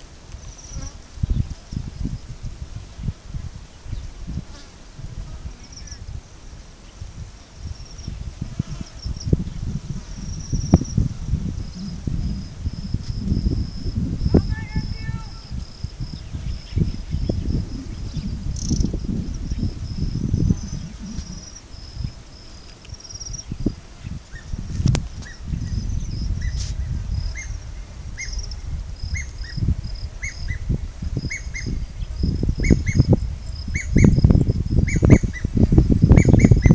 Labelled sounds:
Dark Chanting Goshawk (Melierax metabates)